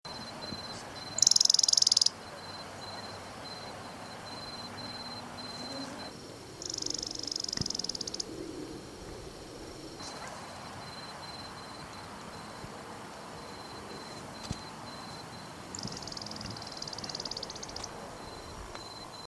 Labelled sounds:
Sickle-winged Nightjar (Eleothreptus anomalus)
- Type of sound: song
- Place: Brasilia, Federal District, Brazil
- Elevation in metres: 1100
- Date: 2013-11-06 20:00